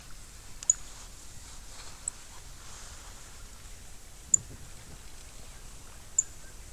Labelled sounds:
Saffron Finch (Sicalis flaveola)
- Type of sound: call
- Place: Taim area, Rio Grande do Sul, Brazil
- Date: 2005-08-07 08:00
- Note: ID certainty 80%. (Archiv. tape 381 side B track 19 seq. A)